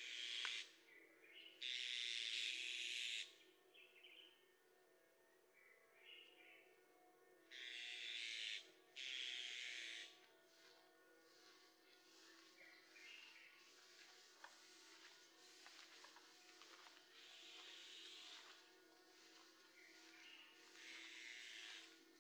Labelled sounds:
Azure-winged Magpie (Cyanopica cyanus)